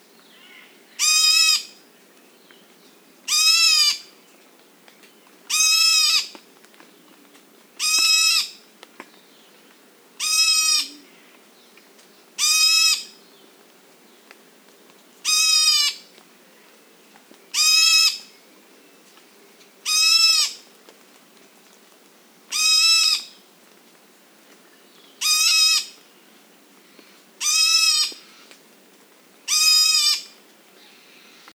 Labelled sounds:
Black Bulbul (Hypsipetes leucocephalus)
- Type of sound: call